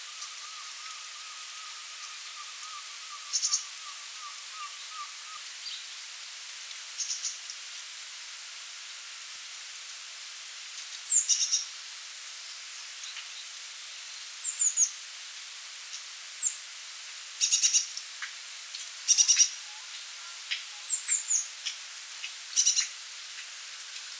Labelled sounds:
Eurasian Blue Tit (Cyanistes caeruleus)